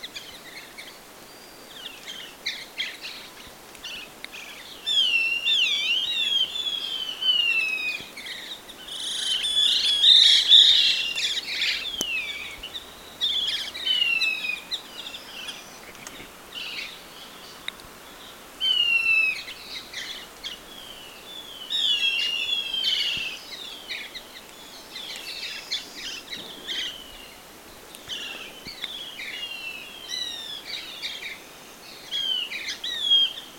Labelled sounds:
White-throated Laughingthrush (Pterorhinus albogularis)
- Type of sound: call